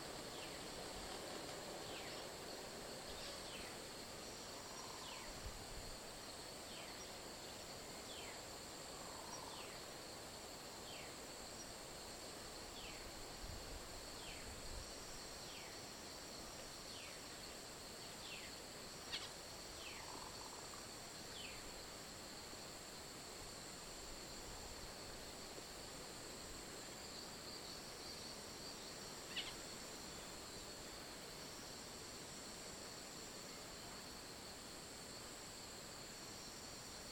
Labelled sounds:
Black-faced Monarch (Monarcha melanopsis)
- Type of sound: call